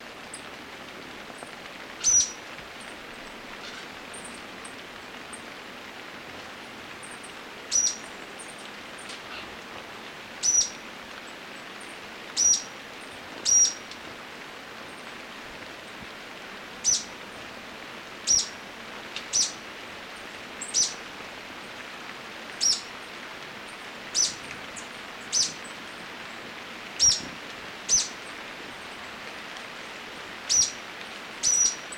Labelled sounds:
Rufous-breasted Flycatcher (Leptopogon rufipectus)
- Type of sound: call
- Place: Huila, San Agustín, Reserva Los Yalcones, El Palmar. Interfluvio Quebrada El Palmar - Rio Balseros, Colombia
- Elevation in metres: 2500
- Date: 2005-08-14 13:36